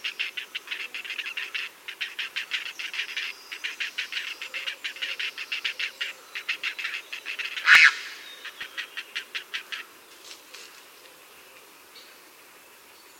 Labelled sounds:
Grey Heron (Ardea cinerea)
- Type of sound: call